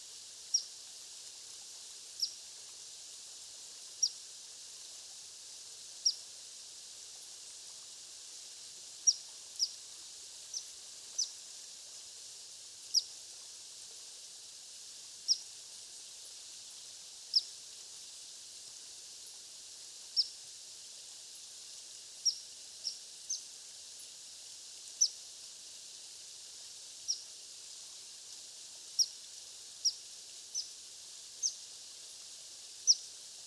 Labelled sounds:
Black Phoebe (Sayornis nigricans)
- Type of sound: call
- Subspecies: nigricans
- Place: Аројо Секо, Xico, Veracruz, Mexico
- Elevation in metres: 1400
- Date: 2021-01-18 08:30